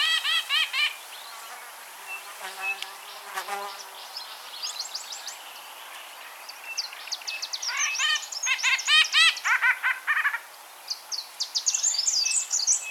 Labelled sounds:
Yellow-bellied Greenbul (Chlorocichla flaviventris)
- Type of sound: song